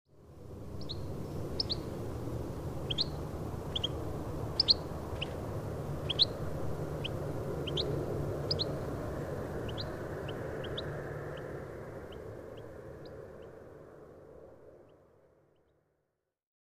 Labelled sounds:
European Goldfinch (Carduelis carduelis)
- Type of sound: call, flight call
- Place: Viernheimer Heide, Lampertheim, Hessen, Germany
- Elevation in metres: 100
- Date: 2012-11-11 12:22
- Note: Single bird flying approximately 5 m high across a clearing in a pine forest. Recording equipment: Telinga Pro 7 Stereo Dat mic, Sound Devices 702